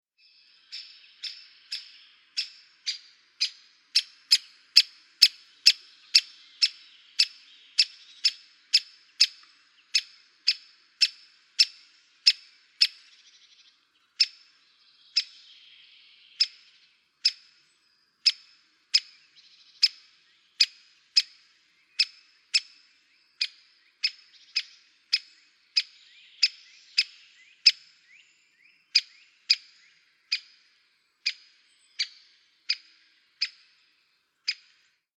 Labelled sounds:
Great Spotted Woodpecker (Dendrocopos major)
- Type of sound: call
- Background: Vink)
- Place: Waharday, Luxembourg, Belgium
- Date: 2007-03-17 12:40